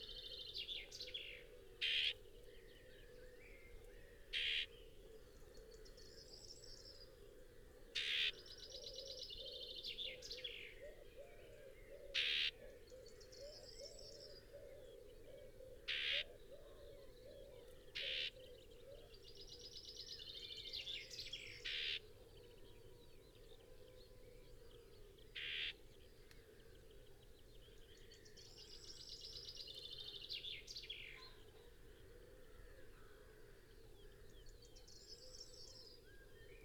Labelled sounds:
Common Whitethroat (Curruca communis)
- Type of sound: call
- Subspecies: communis
- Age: adult
- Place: Ryedale District, (near Helperthorpe), North Yorkshire, England, United Kingdom
- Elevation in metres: 80
- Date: 2019-06-07 04:51